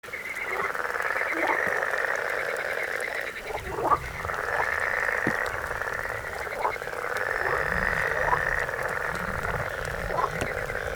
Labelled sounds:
Pool Frog (Pelophylax lessonae)
- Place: Khvadukasy, Krasnochetaysky District, Chuvashia Republic, Russian Federation
- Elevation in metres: 60
- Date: 2017-05-26 18:30